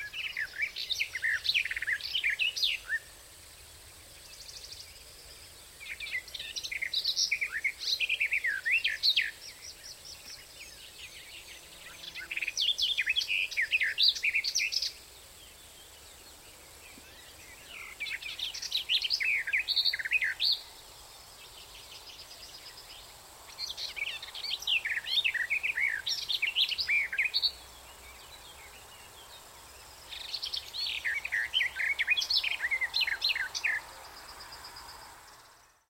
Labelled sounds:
Garden Warbler (Sylvia borin)
- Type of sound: song